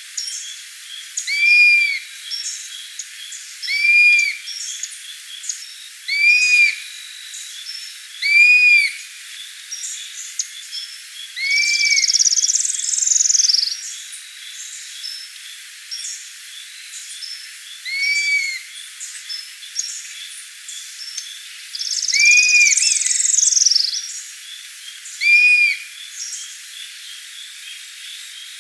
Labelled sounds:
Dusky-capped Flycatcher (Myiarchus tuberculifer)
- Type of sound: song